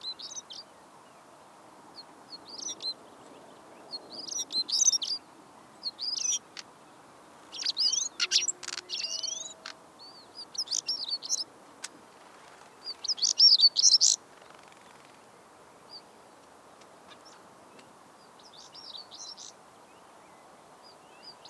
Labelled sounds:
European Stonechat (Saxicola rubicola)